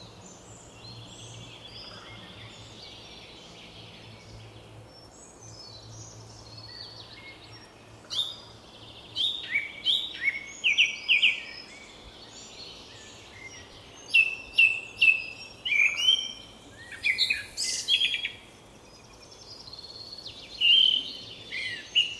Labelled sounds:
Song Thrush (Turdus philomelos)
- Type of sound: song